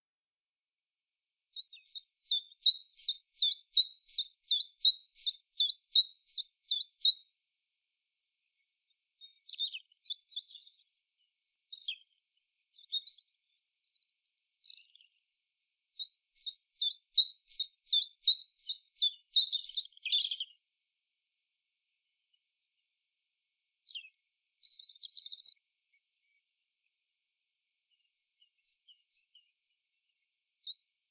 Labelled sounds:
Common Chiffchaff (Phylloscopus collybita)
- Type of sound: song
- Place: Albé, Bas-Rhin, Alsace, France
- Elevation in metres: 420
- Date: 2015-04-06 15:36